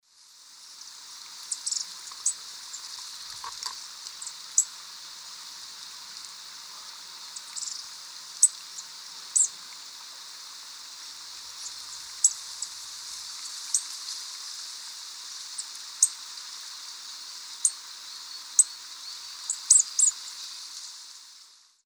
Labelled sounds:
Black-backed Bush Tanager (Urothraupis stolzmanni)
- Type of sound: call
- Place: Azuay: upper Gualaceo-Limón road, Ecuador
- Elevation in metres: 3300